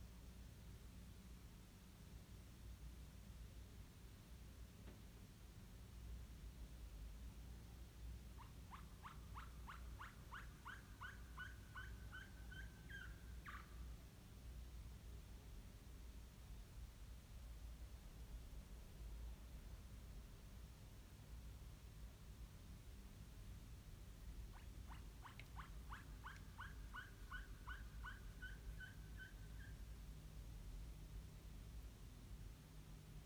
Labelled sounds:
Ferruginous Pygmy Owl (Glaucidium brasilianum)